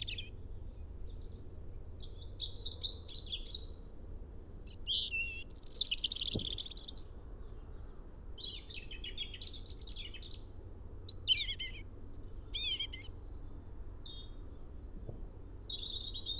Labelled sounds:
European Robin (Erithacus rubecula)
- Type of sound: song